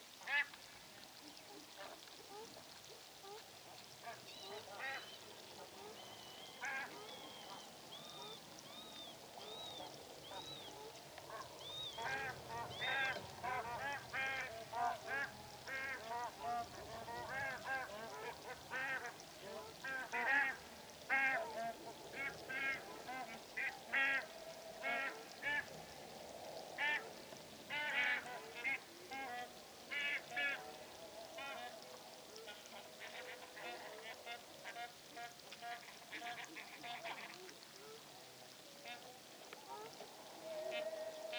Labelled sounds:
Bar-headed Goose (Anser indicus)
- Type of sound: nocturnal flight call
- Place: Ögiy, Ulziit, Arkhangai, Mongolia
- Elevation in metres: 1300
- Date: 2022-09-09 06:00